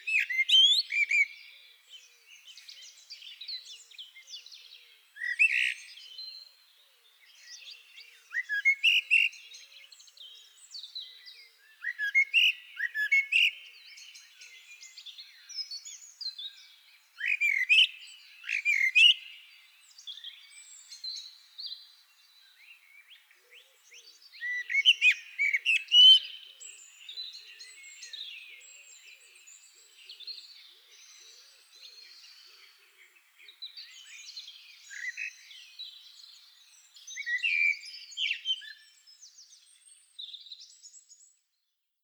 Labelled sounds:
Common Blackbird (Turdus merula)
- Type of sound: song